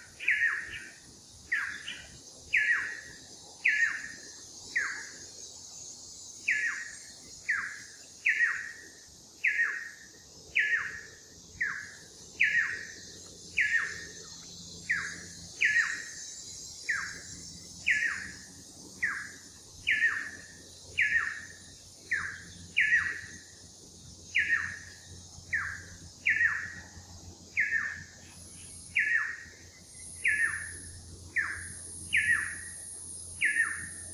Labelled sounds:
Rosy Thrush-tanager (Rhodinocichla rosea)
- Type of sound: song